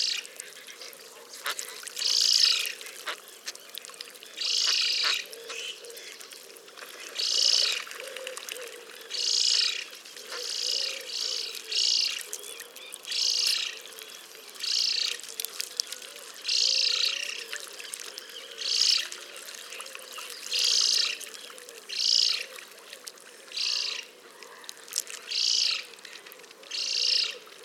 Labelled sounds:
Eurasian Spoonbill (Platalea leucorodia)
- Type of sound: call